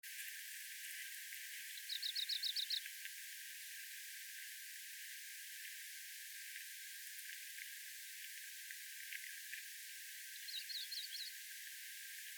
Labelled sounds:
Sulphur-bellied Warbler (Phylloscopus griseolus)
- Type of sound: song
- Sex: male
- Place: Zhabagly, Tulkibas, South Kazakhstan, Kazakhstan
- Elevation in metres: 1900
- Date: 2014-05-14 04:00